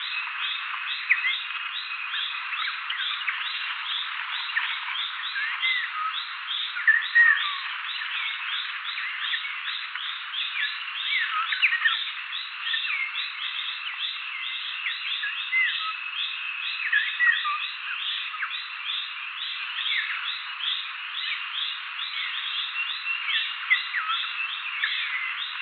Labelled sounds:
Slender-billed Starling (Onychognathus tenuirostris)
- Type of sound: song
- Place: Luwalo-area, Ndundulu forest, Udzungwa Mts., Tanzania
- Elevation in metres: 1880
- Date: 2007-02-02
- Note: Recording from forest edge - a flock of slender-billed starling was perching in top of trees across a meadow 100m's away (100 m might be too much)